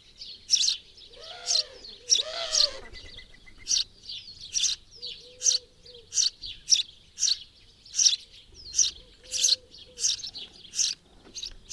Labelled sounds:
Eurasian Tree Sparrow (Passer montanus)
- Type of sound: call